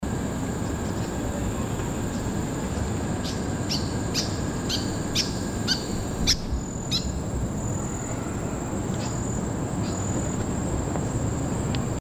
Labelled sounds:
Malaysian Pied Fantail (Rhipidura javanica)
- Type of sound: call
- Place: Hindhede Quarry, Bukit Timah Nature Reserve, Singapore
- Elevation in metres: 70
- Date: 2016-10-31 06:30